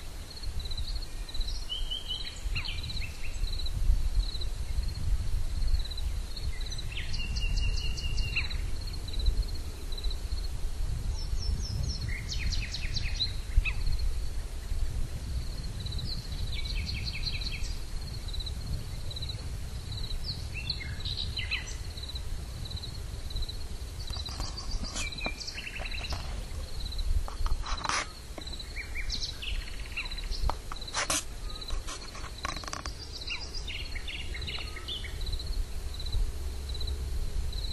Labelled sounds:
Common Nightingale (Luscinia megarhynchos)
- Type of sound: song